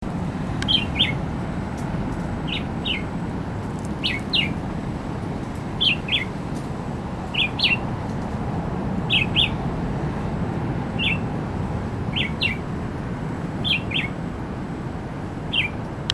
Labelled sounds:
Black-whiskered Vireo (Vireo altiloquus)
- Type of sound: song
- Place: Saint-François, Grande-Terre, France
- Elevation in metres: 0
- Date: 2017-07-19 11:00